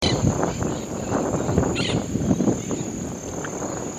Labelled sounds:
Peach-fronted Parakeet (Eupsittula aurea)
- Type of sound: song
- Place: Porto Estrela, Mato Grosso, Brazil
- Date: 2017-09-01 07:30